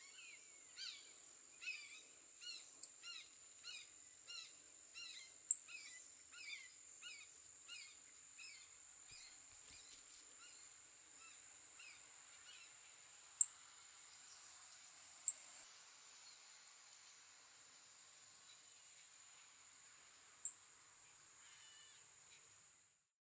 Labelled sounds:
Cape May Warbler (Setophaga tigrina)